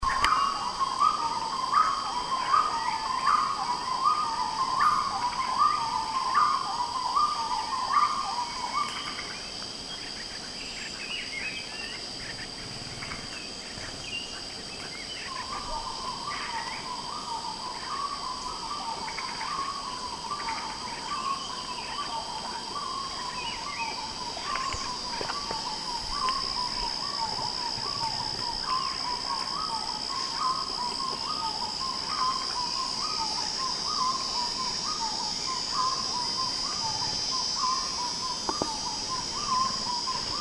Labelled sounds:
Spotted Wood Quail (Odontophorus guttatus)
- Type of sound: song
- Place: Montaña La Estrechura o Crudeza, Guata, Olancho, Honduras
- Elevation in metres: 1400
- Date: 2013-05-04 06:00